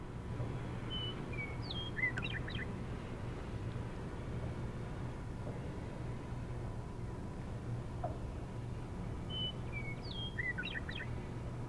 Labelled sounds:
Western Meadowlark (Sturnella neglecta)
- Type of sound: song
- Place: Kevin Rim, Toole County, Montana, United States
- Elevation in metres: 1200
- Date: 2015-04-21 06:32